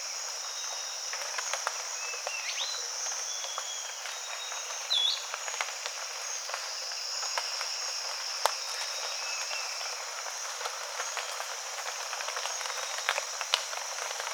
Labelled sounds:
Amazonian Scrub Flycatcher (Sublegatus obscurior)